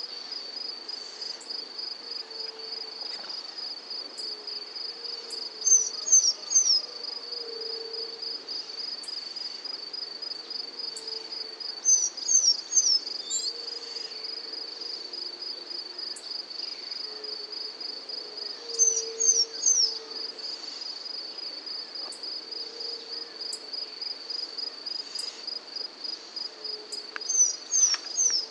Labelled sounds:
Chestnut-headed Tanager (Thlypopsis pyrrhocoma)
- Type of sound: song